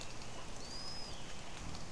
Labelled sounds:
Patagonian Tyrant (Colorhamphus parvirostris)
- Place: Parque Oncol, Los Ríos, Chile
- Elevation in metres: 130
- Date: 2017-01-16 12:00